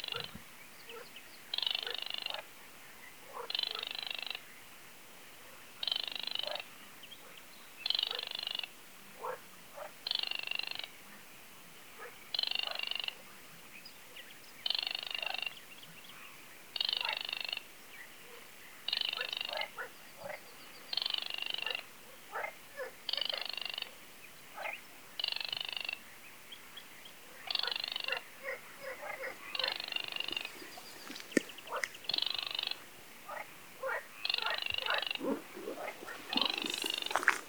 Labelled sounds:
Baillon's Crake (Zapornia pusilla)
- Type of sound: song